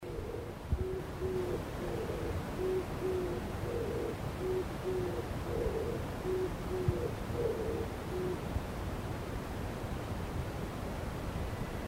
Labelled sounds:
Oriental Turtle Dove (Streptopelia orientalis)
- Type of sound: song
- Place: Kunashir Is., Sahalinskaya oblast', Russian Federation
- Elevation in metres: 90
- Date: 2013-07-18 14:00